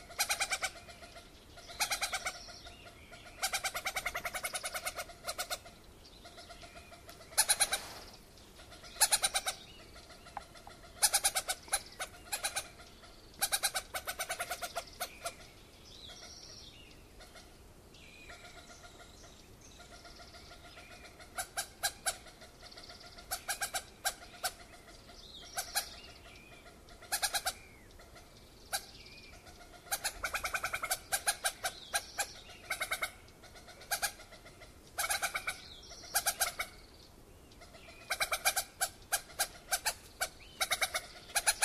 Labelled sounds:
Chestnut-throated Huet-huet (Pteroptochos castaneus)
- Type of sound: call